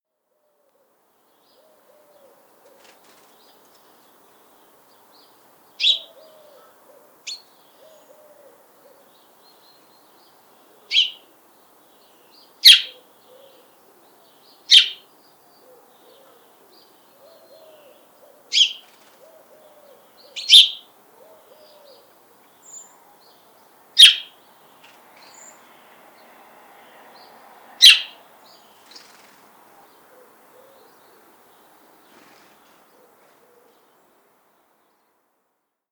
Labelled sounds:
House Sparrow (Passer domesticus)
- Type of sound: call
- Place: Arnhem, Arnhem, Gelderland, Netherlands
- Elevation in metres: 10
- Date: 2018-03-21 06:50